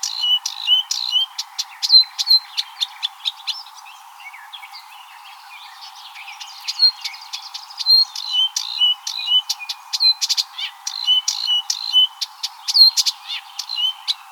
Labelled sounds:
Blyth's Reed Warbler (Acrocephalus dumetorum)
- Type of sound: song